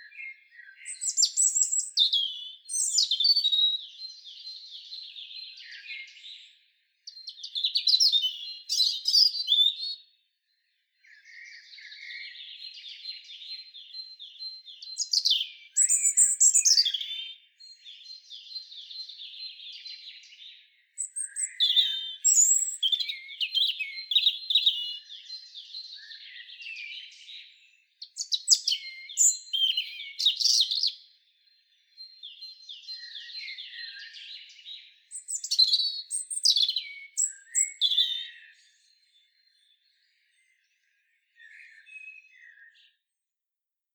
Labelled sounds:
European Robin (Erithacus rubecula)
- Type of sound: song